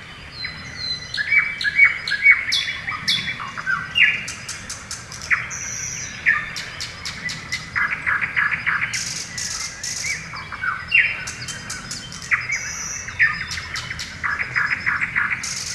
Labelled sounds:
Thrush Nightingale (Luscinia luscinia)
- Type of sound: song